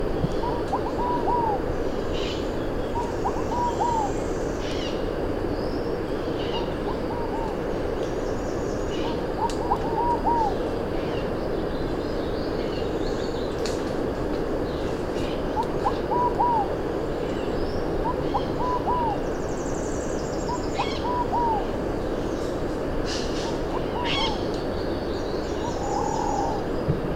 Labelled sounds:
Ruddy Pigeon (Patagioenas subvinacea)
- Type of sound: song
- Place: Andes, Distrito Metropolitano de Quito, Pichincha, Ecuador
- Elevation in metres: 1200
- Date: 2019-08-22 06:30